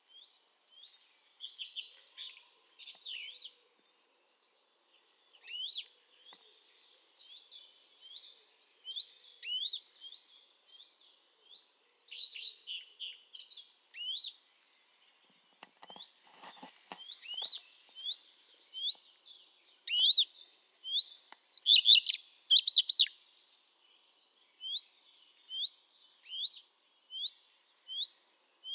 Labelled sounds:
Common Redstart (Phoenicurus phoenicurus)
- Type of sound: song